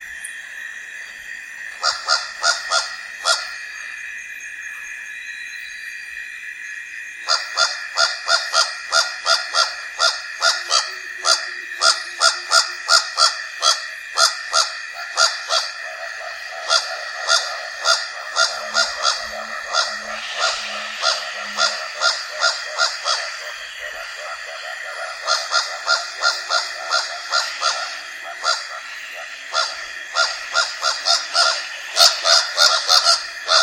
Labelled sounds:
Long-billed Crow (Corvus validus)
- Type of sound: call
- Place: Buli Road, East Halmahera, North Maluku, Indonesia
- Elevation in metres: 550
- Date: 2014-09-20 10:00